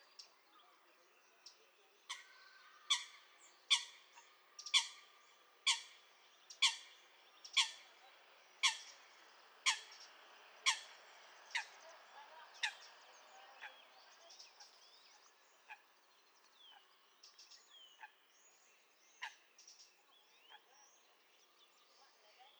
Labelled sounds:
Eurasian Coot (Fulica atra)
- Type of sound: call
- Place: Arrondissement de Rouen (near Rives-en-Seine), Seine-Maritime, Normandie, France
- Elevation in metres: 10
- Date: 2022-05-20 22:10